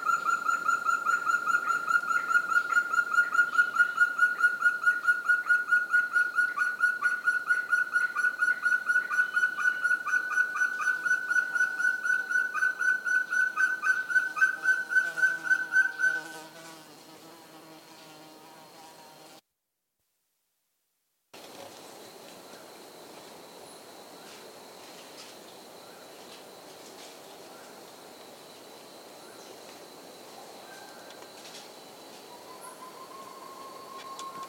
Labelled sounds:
Schwartz's Antthrush (Chamaeza turdina)
- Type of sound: song